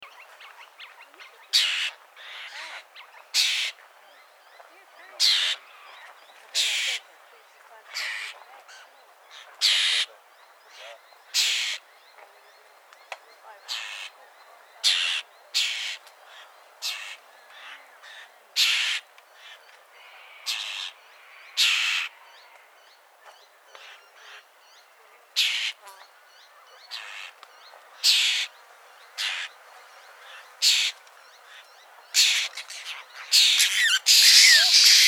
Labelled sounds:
Apostlebird (Struthidea cinerea)
- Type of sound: call
- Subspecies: cinerea
- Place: Victoria; Hatta-Kulkyne National Park, N, Australia
- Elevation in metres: 50
- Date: 2015-10-20 12:45